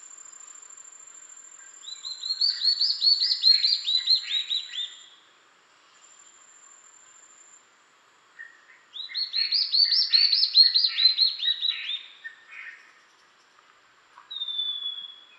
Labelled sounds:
Spot-backed Antbird (Hylophylax naevius)
- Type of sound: song